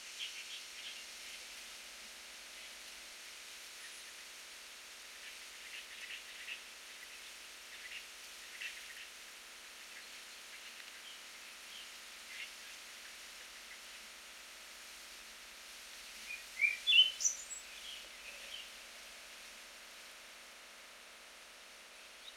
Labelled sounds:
Japanese Thrush (Turdus cardis)
- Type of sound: song